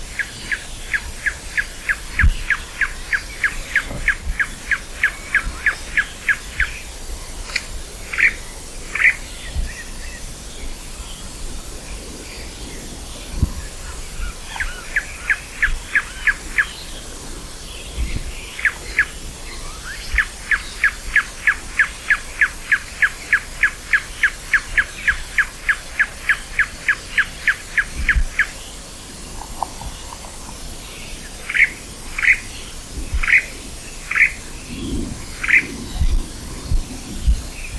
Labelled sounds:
Southern White-fringed Antwren (Formicivora grisea)
- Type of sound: song